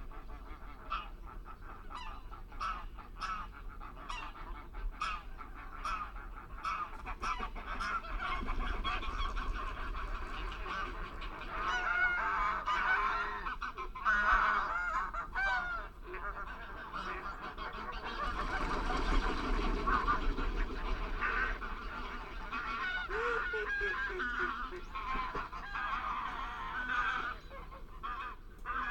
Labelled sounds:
Greylag Goose (Anser anser)